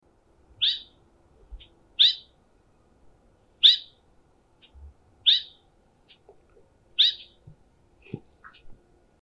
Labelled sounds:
Austral Thrush (Turdus falcklandii)
- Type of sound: alarm call
- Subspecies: magellanicus
- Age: adult
- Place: Puerto Madryn, Biedma, Chubut, Argentina
- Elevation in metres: 10
- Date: 2020-04-21 18:50
- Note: After seeing a dog, both birds (Austral Trush and House Wren) started making an alarm call warning